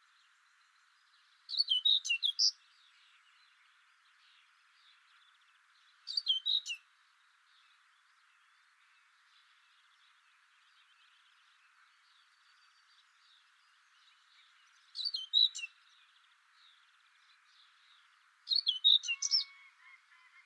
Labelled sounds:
Common Whitethroat (Curruca communis)
- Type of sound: song